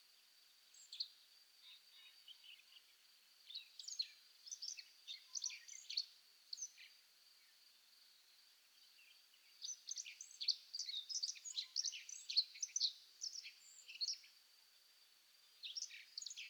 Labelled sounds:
Black-faced Bunting (Emberiza spodocephala)
- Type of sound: subsong